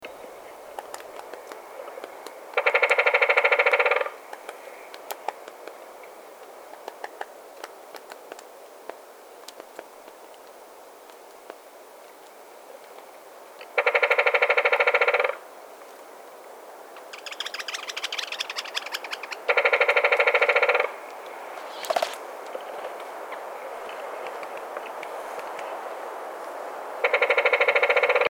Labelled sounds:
American Three-toed Woodpecker (Picoides dorsalis)
- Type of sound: call, drumming
- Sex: male
- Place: Grand Mesa National Forest Visitor Center, Delta County, Colorado, United States
- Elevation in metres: 3100
- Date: 2015-04-22 10:42
- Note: Possibly two birds on this track since there was a pair